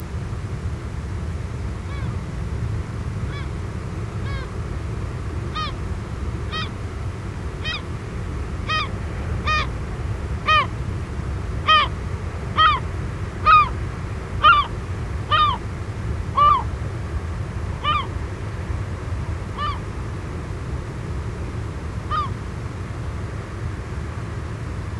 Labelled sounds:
European Herring Gull (Larus argentatus)
- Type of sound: nocturnal flight call
- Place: Tory Island, County Donegal, County Donegal, Ireland
- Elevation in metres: 10
- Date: 2021-08-08 03:00